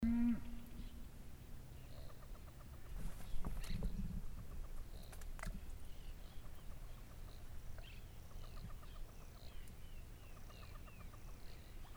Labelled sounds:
Silver Teal (Spatula versicolor)
- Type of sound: call
- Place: Establecimiento Sumalao, Rincon del Gato y Arroyo San Antonio, Gualeguaychu, Entre Rios, Argentina
- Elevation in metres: 20
- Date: 2011-05-04 10:00